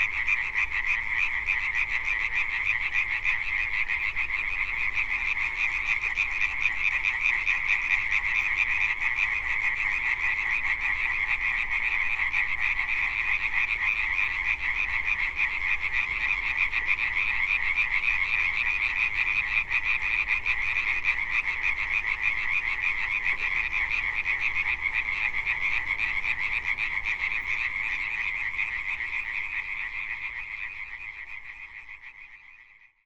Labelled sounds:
Common Tree Frog (Hyla arborea)
- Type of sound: advertisement call